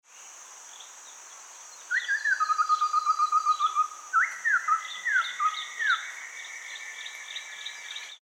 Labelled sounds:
Yellow-throated Nicator (Nicator vireo)
- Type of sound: song
- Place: Kirimia, Semuliki National Park, Bundibugyo, Western Region, Uganda
- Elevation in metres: 700
- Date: 2015-03-09 10:09